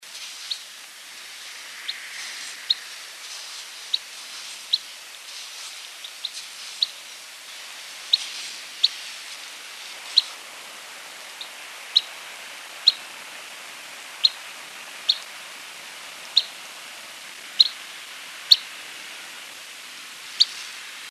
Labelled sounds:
Two-banded Plover (Charadrius falklandicus)
- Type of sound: call
- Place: Puerto Montt city, Llanquihue, Los Lagos, Chile
- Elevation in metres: 2
- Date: 2020-02-24 21:10
- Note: DCB 797-10